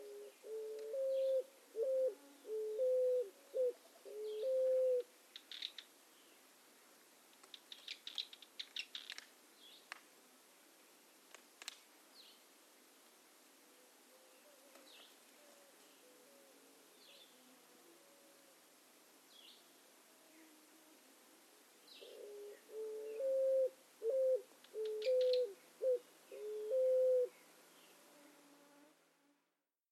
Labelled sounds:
West Peruvian Dove (Zenaida meloda)
- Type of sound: song
- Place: Zapotillo (near relleno sanitario), Loja, Ecuador
- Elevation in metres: 300
- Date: 2015-01-20 09:30